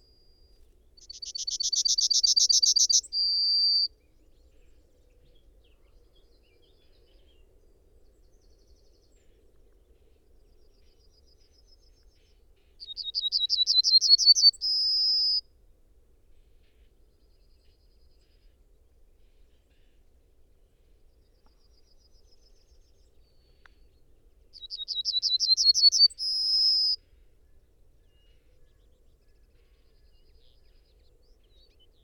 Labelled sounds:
Yellowhammer (Emberiza citrinella)
- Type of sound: song